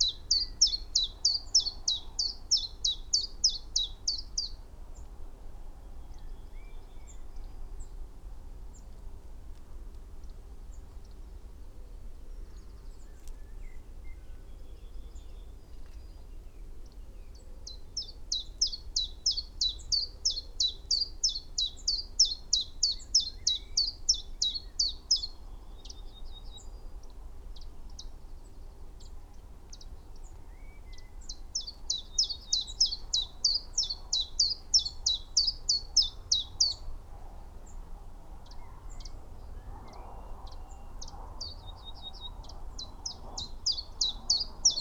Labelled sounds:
Common Chiffchaff (Phylloscopus collybita)